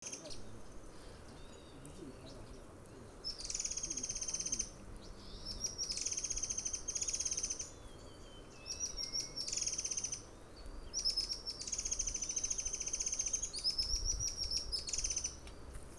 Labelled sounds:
Long-tailed Sibia (Heterophasia picaoides)
- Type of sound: call, song
- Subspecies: picaoides
- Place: Bao Shan Shi, Yun Nan Sheng, China
- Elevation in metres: 1700
- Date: 2023-01-26 16:31